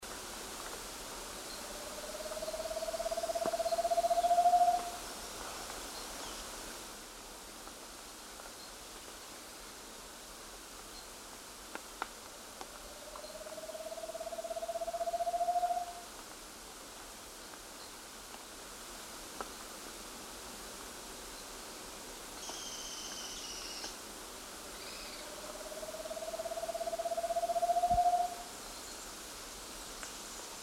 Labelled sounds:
Undulated Antpitta (Grallaria squamigera)
- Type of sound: song
- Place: Finca Yerbabuenal (sobre Toche), canon del rio Toche, Tolima, Colombia
- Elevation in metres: 2400
- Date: 1998-06-22 14:25